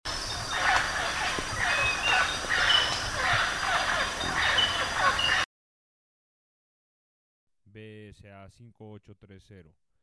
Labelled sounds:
Yellow-crowned Tyrannulet (Tyrannulus elatus)
- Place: PNN Chiribiquete, cunaré- Amú, Colombia
- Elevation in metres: 350
- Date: 2001-01-02